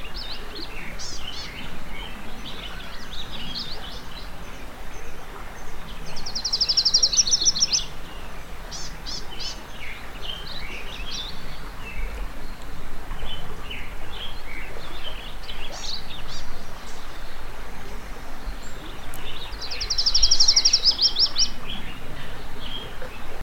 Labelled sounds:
Lucy's Warbler (Leiothlypis luciae)
- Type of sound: song